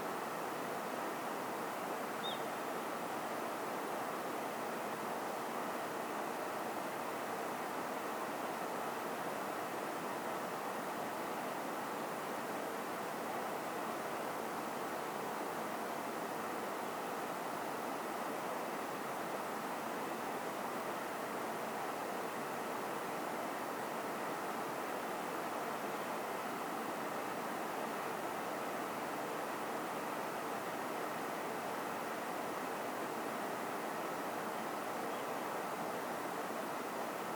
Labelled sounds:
Little Ringed Plover (Charadrius dubius)